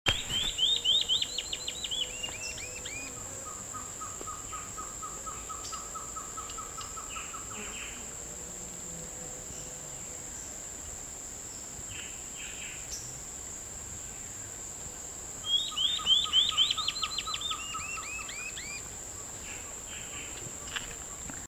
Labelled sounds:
White-cheeked Antbird (Gymnopithys leucaspis)
- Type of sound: song
- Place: San Jose de Guaviare - Departamento del Guaviare, Colombia
- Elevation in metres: 50
- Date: 2012-06-25 13:11